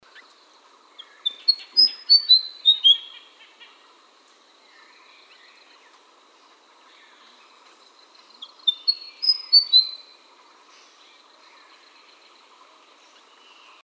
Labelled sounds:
White-throated Fantail (Rhipidura albicollis)
- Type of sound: song
- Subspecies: cinerascens
- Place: Deo Nui San Pass, Di Linh, Vietnam
- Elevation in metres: 1150
- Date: 2014-03-14 07:01